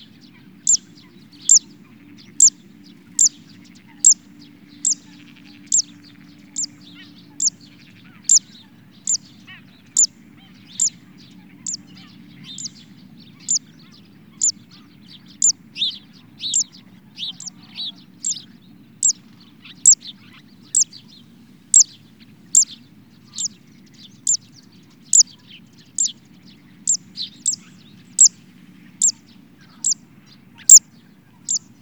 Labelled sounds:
Zitting Cisticola (Cisticola juncidis)
- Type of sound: song